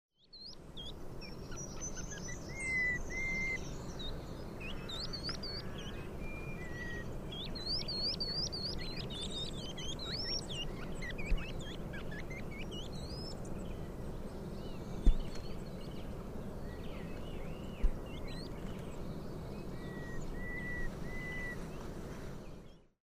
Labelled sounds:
Dusky Robin (Melanodryas vittata)
- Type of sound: song
- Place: Cloudy Bay road, Bruny, Tasmania, Australia
- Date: 2023-11-01 08:00